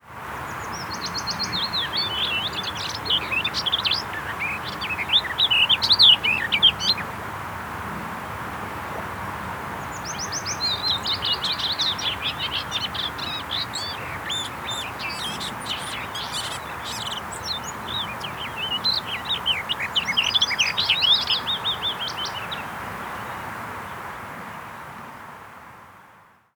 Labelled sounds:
Garden Warbler (Sylvia borin)
- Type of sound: song
- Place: Gemeinde Mäder (near Mäder), Feldkirch District, Vorarlberg, Austria
- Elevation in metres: 420
- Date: 2022-05-01 09:15
- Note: ZOOM H4n Pro unmodified, normalized -3dB